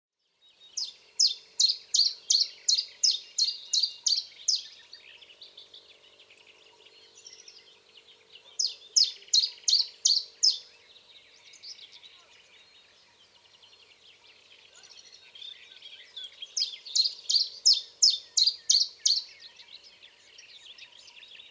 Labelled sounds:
Common Chiffchaff (Phylloscopus collybita)
- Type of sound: song
- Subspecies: menzbieri
- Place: Darkesh, Maneh Va Samalqan, North Khorasan Province, Iran
- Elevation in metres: 1400
- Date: 2022-04-30 07:10